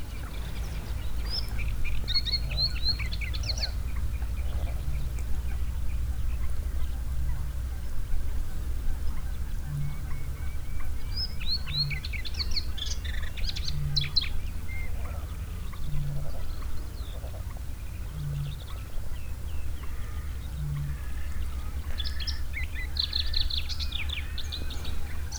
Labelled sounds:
Moustached Warbler (Acrocephalus melanopogon)
- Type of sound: song